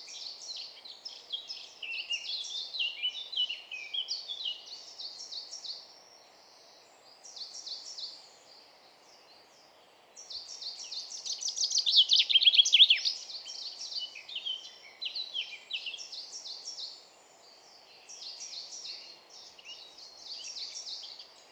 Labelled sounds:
Common Chaffinch (Fringilla coelebs)
- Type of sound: song